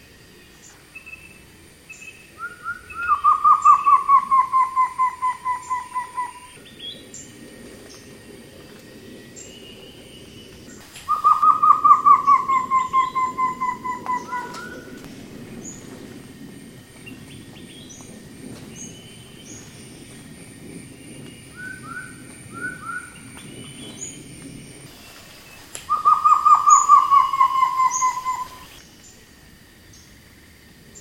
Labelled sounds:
Diard's Trogon (Harpactes diardii)
- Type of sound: song
- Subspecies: sumatranus
- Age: adult
- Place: Way Kambas NP, Lampung, Sumatra, Indonesia
- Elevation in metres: 30
- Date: 2016-04-12 09:00